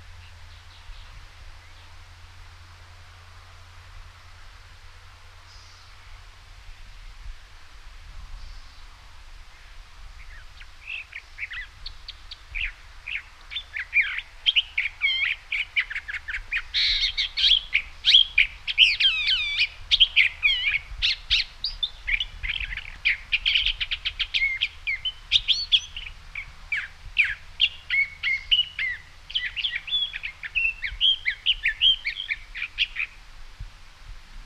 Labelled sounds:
California Thrasher (Toxostoma redivivum)
- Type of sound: song